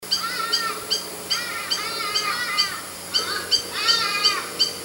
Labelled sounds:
Hadada Ibis (Bostrychia hagedash)
- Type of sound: call
- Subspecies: brevirostris
- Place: Samburu Lodge, Samburu National Park, Kenya
- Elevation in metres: 700
- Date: 1997-08-14
- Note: Video grab converted to digital